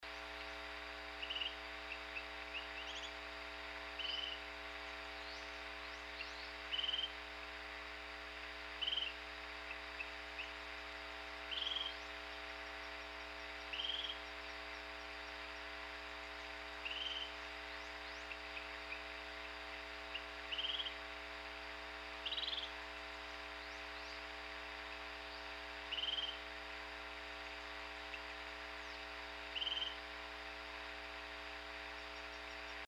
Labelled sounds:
Eared Pygmy Tyrant (Myiornis auricularis)
- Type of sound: song
- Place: Taquara City Park - Duque de Caxias - RJ, Brazil
- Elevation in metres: 100
- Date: 2004-10-09